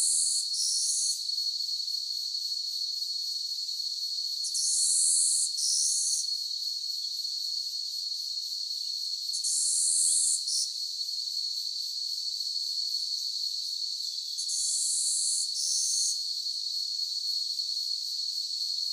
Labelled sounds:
Orange-billed Sparrow (Arremon aurantiirostris)
- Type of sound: song